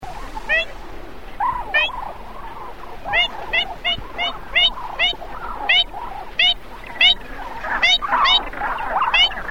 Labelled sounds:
Andean Avocet (Recurvirostra andina)
- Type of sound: call
- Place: Laguna Colorada, Potosí, Bolivia
- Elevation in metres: 4232
- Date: 1994-04-15 11:00
- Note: One bird